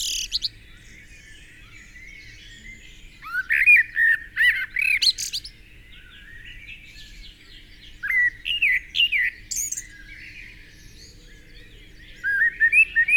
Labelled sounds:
Common Blackbird (Turdus merula)
- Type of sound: song